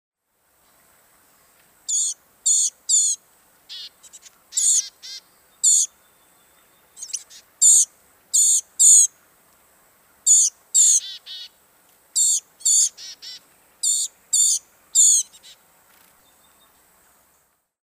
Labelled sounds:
Blue-grey Gnatcatcher (Polioptila caerulea)
- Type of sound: call
- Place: Tosohatchee Wildlife Management Area, Orange County, Florida, United States
- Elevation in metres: 10
- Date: 2017-03-27 11:39